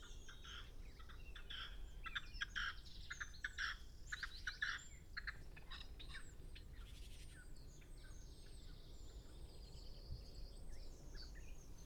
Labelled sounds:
Red-legged Partridge (Alectoris rufa)
- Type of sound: call
- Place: Ryedale District (near West Heslerton), North Yorkshire, England, United Kingdom
- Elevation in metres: 170
- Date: 2017-03-29 08:01